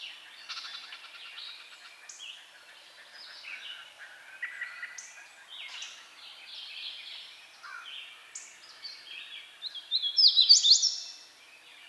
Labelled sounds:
Hooded Warbler (Setophaga citrina)
- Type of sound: song